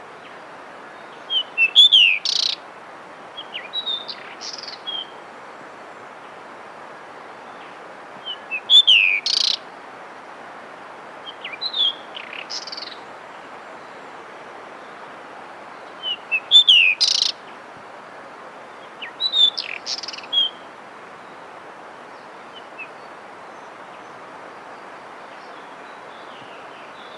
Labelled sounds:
Pied Bush Chat (Saxicola caprata)
- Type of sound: begging call, song
- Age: juvenile
- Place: Kelimutu, Kabupaten Ende, Nusa Tenggara Timur, Indonesia
- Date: 1998-08-25